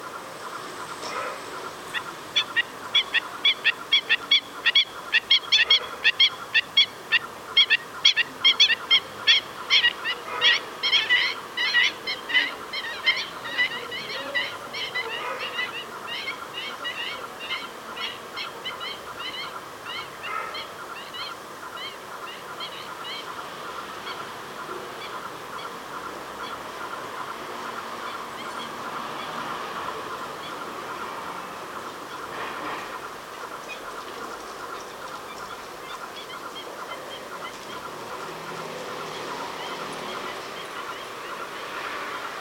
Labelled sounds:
Black-winged Stilt (Himantopus himantopus)
- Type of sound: nocturnal flight call
- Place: Premià de Mar, Spain
- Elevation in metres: 0
- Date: 2022-05-03 21:30